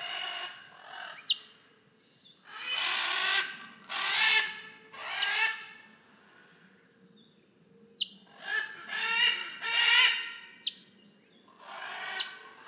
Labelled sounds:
Military Macaw (Ara militaris)
- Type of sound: call